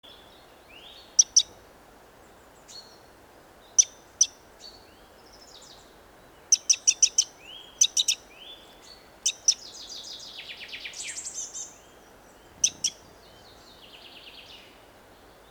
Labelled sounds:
Eurasian Wren (Troglodytes troglodytes)
- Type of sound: alarm call
- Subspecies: hyrcanus
- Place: Lerik, Ardabil Province, Azerbaijan
- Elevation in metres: 1500
- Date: 2019-04-05 11:00